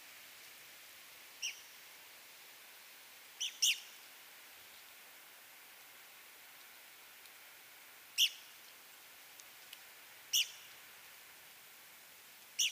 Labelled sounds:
Red-cockaded Woodpecker (Leuconotopicus borealis)